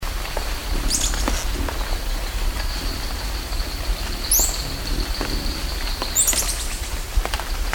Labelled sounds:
Rufous-breasted Hermit (Glaucis hirsutus)
- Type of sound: flight call
- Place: Serra de Baturite, Ceara, Brazil
- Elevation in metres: 550
- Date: 1998-03-16 08:09
- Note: humid forest - 2 birds